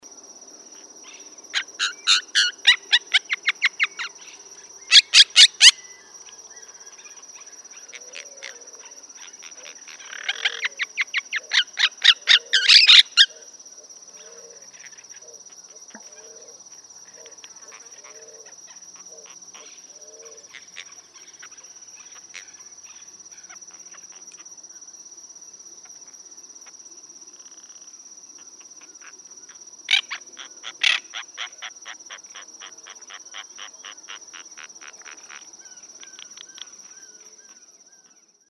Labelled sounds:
Monk Parakeet (Myiopsitta monachus)
- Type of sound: call
- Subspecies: monachus
- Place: Barra do Quaraí, Brazil
- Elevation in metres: 50
- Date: 2004-08-27 16:48
- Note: Same birds